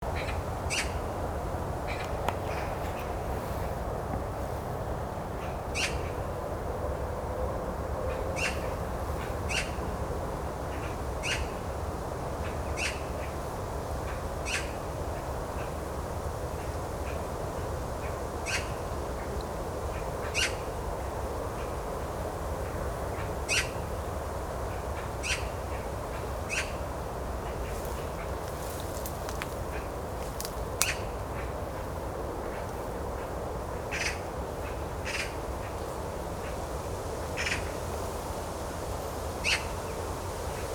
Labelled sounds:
Eurasian Magpie (Pica pica)
- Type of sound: call, flight call
- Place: Cheboksary, gorod Cheboksary, Республика Чувашская - Чувашия, Russian Federation
- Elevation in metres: 190
- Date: 2013-10-07 09:00